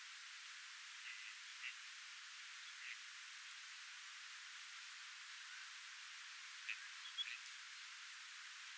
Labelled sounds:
Gadwall (Mareca strepera)
- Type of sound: nocturnal flight call
- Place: Tombeek Kerkstraat (near Overijse), Vlaams-Brabant, Vlaanderen, Belgium
- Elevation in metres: 50
- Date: 2021-05-24 01:00